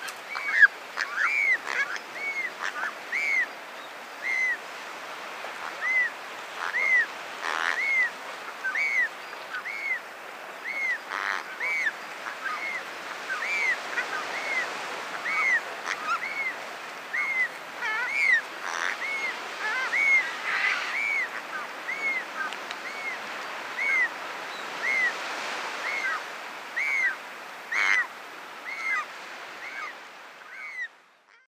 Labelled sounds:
Swallow-tailed Gull (Creagrus furcatus)
- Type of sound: song